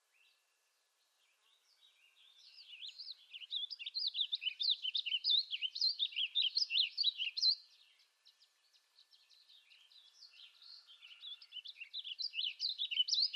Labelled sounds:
Warbling Vireo (Vireo gilvus)
- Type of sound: song